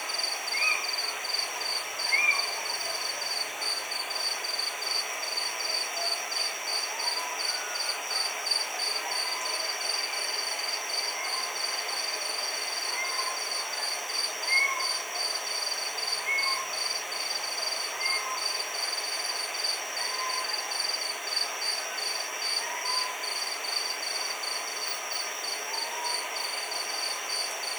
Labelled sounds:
Little Owl (Athene noctua)